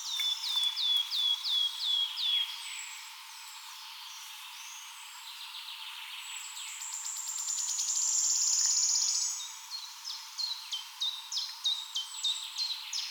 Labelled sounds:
Wood Warbler (Phylloscopus sibilatrix)